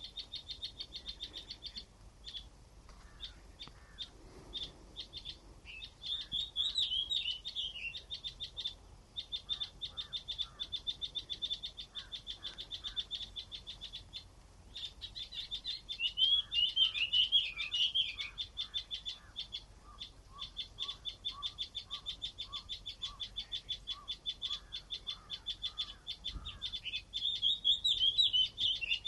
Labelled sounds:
Spiny Babbler (Turdoides nipalensis)
- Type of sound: song